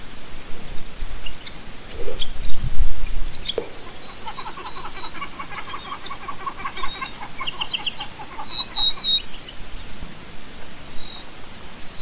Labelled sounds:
Pied-billed Grebe (Podilymbus podiceps)
- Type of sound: song
- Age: adult
- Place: Bagé, State of Rio Grande do Sul, Brazil
- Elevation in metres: 240
- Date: 2021-11-07 9:00